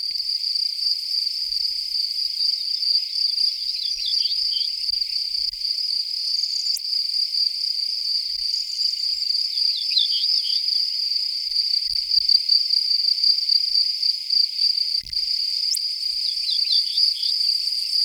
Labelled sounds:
Field Cricket (Gryllus campestris)
- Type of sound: calling song
- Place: Larissa, Ossa, Westrand, Greece
- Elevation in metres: 1000
- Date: 1980-06-21 16:00